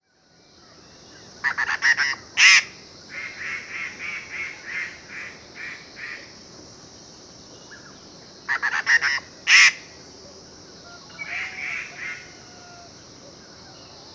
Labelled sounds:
Grey Treepie (Dendrocitta formosae)
- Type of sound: call
- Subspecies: himalayana
- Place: Back to Nature Eco Resort - Pokhara, Kaski, Gandaki Province, Nepal
- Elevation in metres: 1030
- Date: 2023-11-01 06:47
- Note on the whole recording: ~10m from microphone... I swatted a mosquito and it flew off alarmed